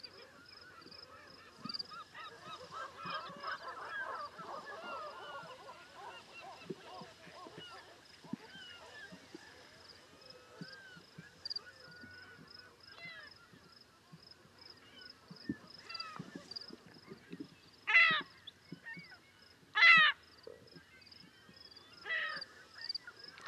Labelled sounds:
California Gull (Larus californicus)
- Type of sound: call